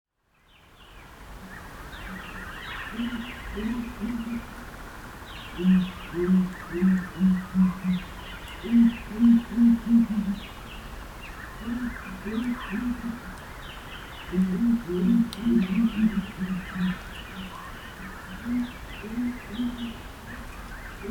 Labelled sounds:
Southern Ground Hornbill (Bucorvus leadbeateri)
- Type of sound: duet, song
- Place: Kafue National Park, Zambia
- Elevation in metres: 1100
- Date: 2023-08-24 06:00